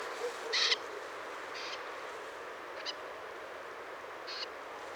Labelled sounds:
Common Snipe (Gallinago gallinago)
- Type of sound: call, flight call, nocturnal flight call
- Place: Gif-sur-Yvette, Essonne, Île-de-France, France
- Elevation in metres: 70
- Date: 2020-12-15 17:30